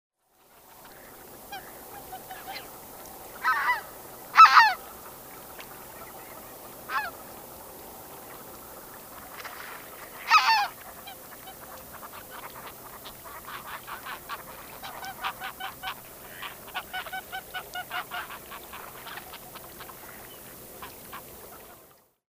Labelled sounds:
Greater White-fronted Goose (Anser albifrons)
- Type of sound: call
- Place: Twin Lakes Golf Course, Willcox, Arizona, United States
- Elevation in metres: 1300
- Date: 2017-12-23 14:15
- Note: about 20